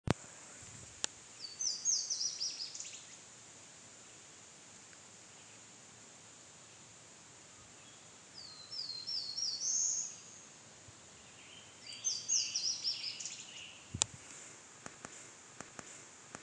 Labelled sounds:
Louisiana Waterthrush (Parkesia motacilla)
- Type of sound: song
- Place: Princeton, Worcester, Massachusetts, United States
- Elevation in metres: 340
- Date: 2013-06-09 09:00
- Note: Mixed wooded Habitat with a running stream of water about 1/10th of a mile from recording site. Bird could be heard singing from a distance before using playback. Responded quickly to the tape